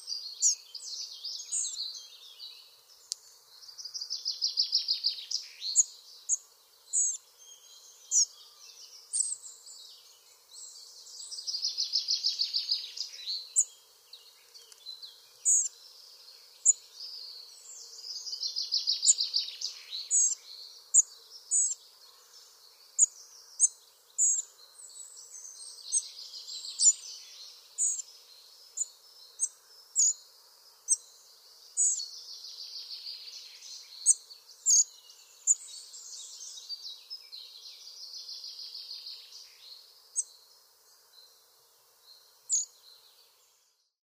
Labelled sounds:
Spotted Flycatcher (Muscicapa striata)
- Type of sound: song